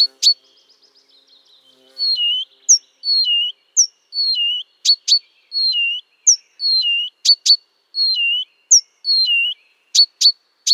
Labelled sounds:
Blyth's Reed Warbler (Acrocephalus dumetorum)
- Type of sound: song